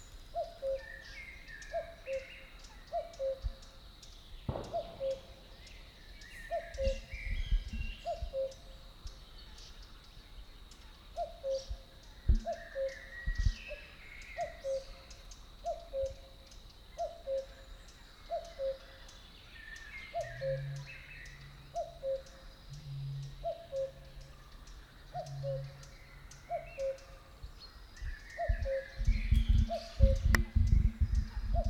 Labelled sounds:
Common Cuckoo (Cuculus canorus)
- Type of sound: song